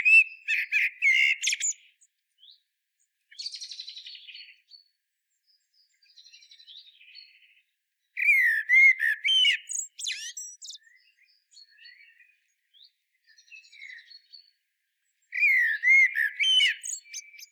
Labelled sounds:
Common Blackbird (Turdus merula)
- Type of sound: song